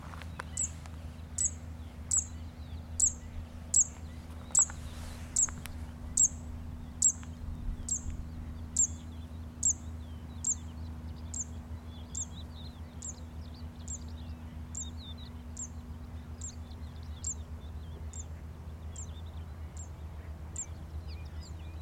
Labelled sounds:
Zitting Cisticola (Cisticola juncidis)
- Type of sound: call
- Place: Montsià (near Els Muntells), Tarragona, Catalunya, Spain
- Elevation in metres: 0
- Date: 2022-05-21 08:00